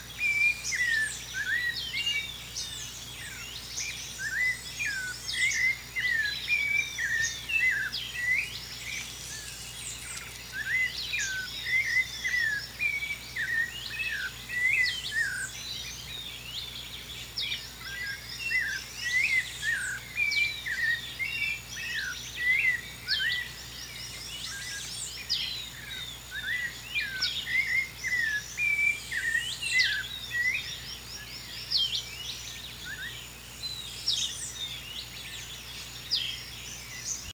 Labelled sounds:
Dagua Thrush (Turdus daguae)
- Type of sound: song